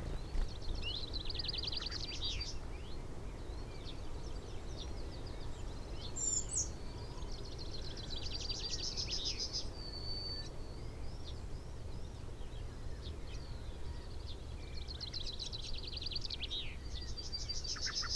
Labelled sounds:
Common Chiffchaff (Phylloscopus collybita)